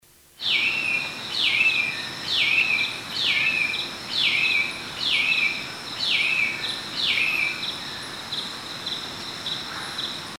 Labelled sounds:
Makira Cicadabird (Edolisoma salomonis)
- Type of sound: song, end of song
- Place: Baranaigasi Ridge, Makira, Solomon Islands
- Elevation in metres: 900
- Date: 2006-12-03 06:15